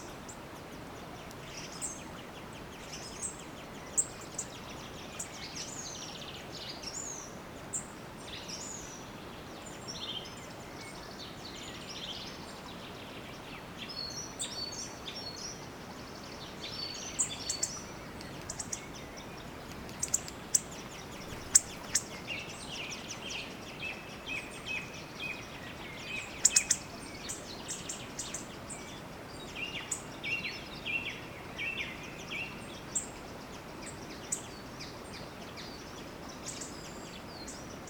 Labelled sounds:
Hawfinch (Coccothraustes coccothraustes)
- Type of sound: call